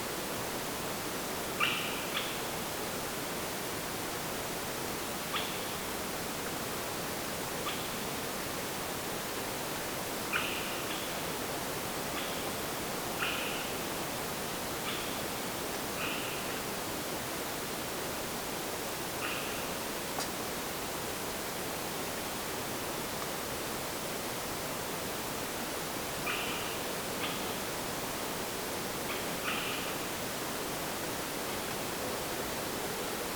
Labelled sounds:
African Goshawk (Accipiter tachiro)
- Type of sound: call